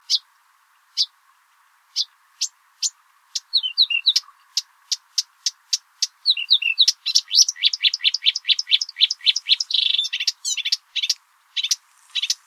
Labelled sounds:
Marsh Warbler (Acrocephalus palustris)
- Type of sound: song
- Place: Bloemendaal, Bloemendaal, North Holland, Netherlands
- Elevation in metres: 10
- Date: 2013-07-12 02:30